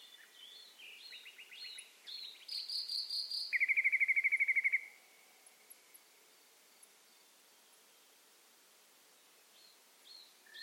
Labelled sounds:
Common Nightingale (Luscinia megarhynchos)
- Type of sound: song